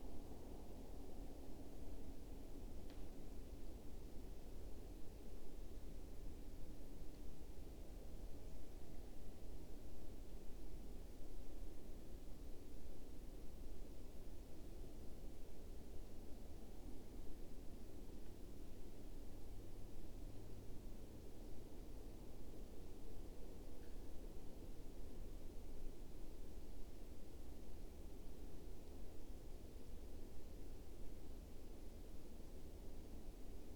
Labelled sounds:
Great Grey Owl (Strix nebulosa)
- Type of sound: song